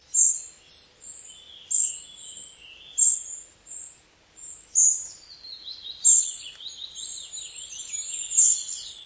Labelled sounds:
Goldcrest (Regulus regulus)
- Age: juvenile
- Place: Appuljärvi, Vehmaa, Vakka-Suomi, Finland
- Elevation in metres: 30
- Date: 2007-06-26 10:00